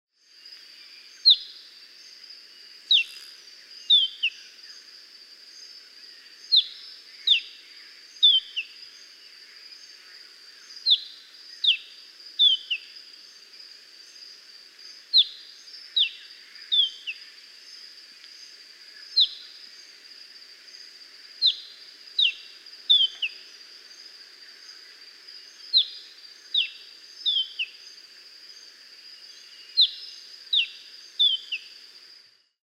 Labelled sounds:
Amethyst Sunbird (Chalcomitra amethystina)